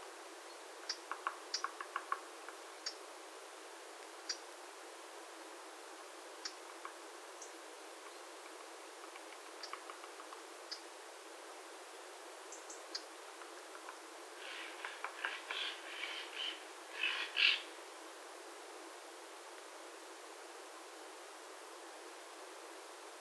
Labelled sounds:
Great Spotted Woodpecker (Dendrocopos major)